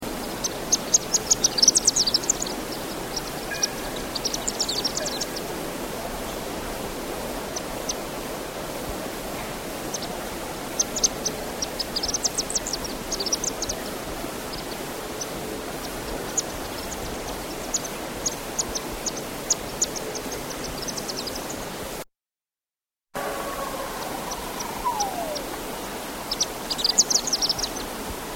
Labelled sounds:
Sick's Swift (Chaetura meridionalis)
- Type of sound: flight call
- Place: Pampa Grande, Tariquia, Tarija, Bolivia
- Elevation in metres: 1050
- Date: 1992-10-06 8:00
- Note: A flock of about 25 birds